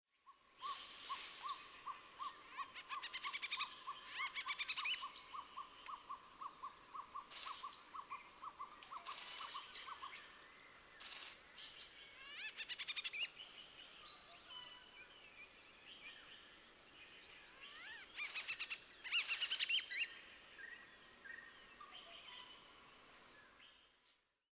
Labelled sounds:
Collared Falconet (Microhierax caerulescens)
- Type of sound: call
- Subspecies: burmanicus
- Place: Tambon Ban Luang, Amphoe Chom Thong, Chang Wat Chiang Mai, Thailand
- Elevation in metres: 600
- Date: 2016-03-01 07:30
- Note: Birds calling when perched, just after exiting sleeping tree